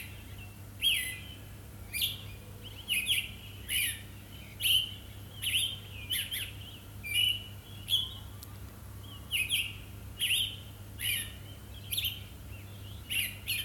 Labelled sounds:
Austral Thrush (Turdus falcklandii)
- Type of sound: song